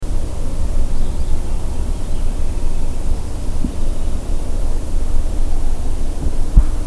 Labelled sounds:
Lincoln's Sparrow (Melospiza lincolnii)
- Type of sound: song
- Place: Wood Buffalo (near Fort McMurray), Division No. 16, Alberta, Canada
- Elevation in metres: 260
- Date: 2013-06-03 23:00